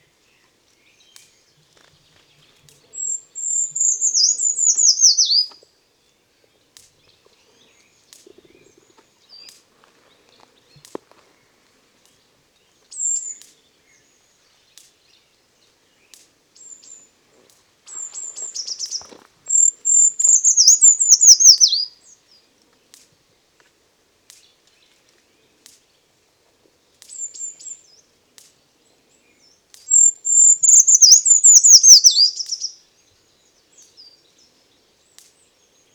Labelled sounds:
Eurasian Treecreeper (Certhia familiaris)
- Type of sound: song
- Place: Viry, Jura, Bourgogne-Franche-Comté, France
- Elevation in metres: 800
- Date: 2021-02-28 15:00